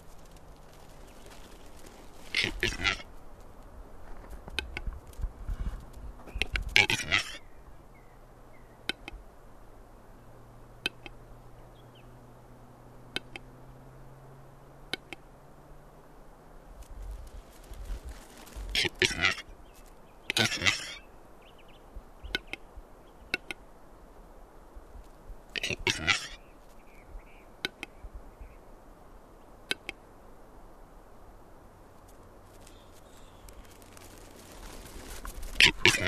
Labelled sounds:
Western Capercaillie (Tetrao urogallus)
- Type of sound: call